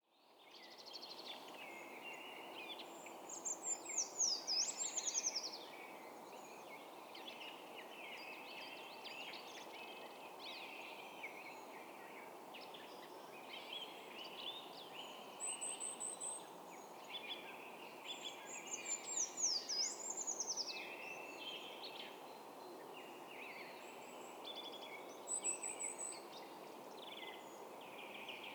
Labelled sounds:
Eurasian Treecreeper (Certhia familiaris)
- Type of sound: song
- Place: Gemeinde Düns (near Düns), Feldkirch District, Vorarlberg, Austria
- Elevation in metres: 650
- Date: 2022-02-24 07:30